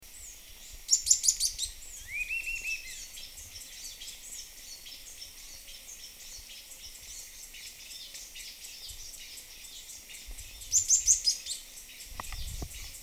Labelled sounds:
Streaked Xenops (Xenops rutilans)
- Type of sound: flight call, song
- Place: Monte Alegre, Telêmaco Borba, Paraná, Brazil
- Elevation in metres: 850
- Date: 2012-03-28 07:00
- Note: FNJV 29482 - Casa da Floresta